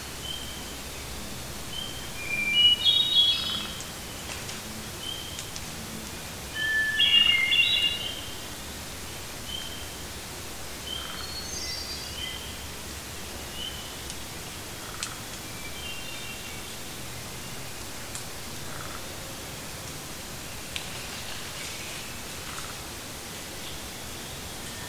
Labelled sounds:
Hermit Thrush (Catharus guttatus)